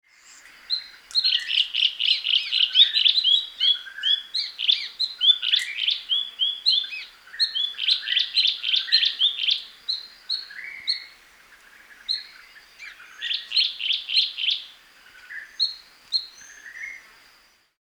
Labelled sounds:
Buff-throated Apalis (Apalis rufogularis)
- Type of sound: duet, song
- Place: Hillood Farm, Mwinilunga, North-western Province, Zambia
- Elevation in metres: 1400
- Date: 2020-06-29